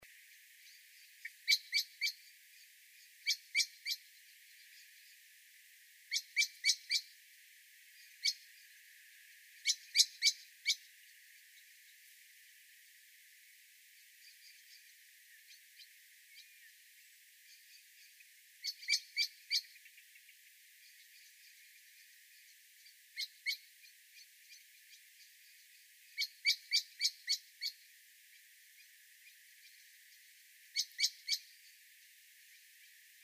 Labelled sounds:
Common Blackbird (Turdus merula)
- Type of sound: call
- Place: Seaton Delaval, Northumberland, United Kingdom
- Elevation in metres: 34
- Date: 2011-03-06 18:00